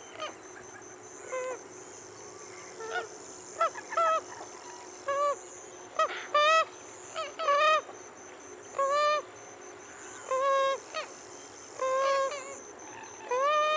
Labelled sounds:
Common Gallinule (Gallinula galeata)
- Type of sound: call